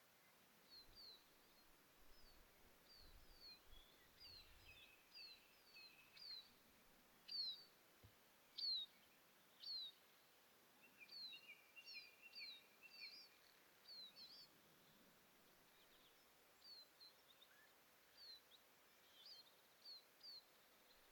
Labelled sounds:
Eurasian Siskin (Spinus spinus)
- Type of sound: flight call
- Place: Wauchope Forest, Scottish Borders, United Kingdom
- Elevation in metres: 300
- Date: 2022-03-28 16:20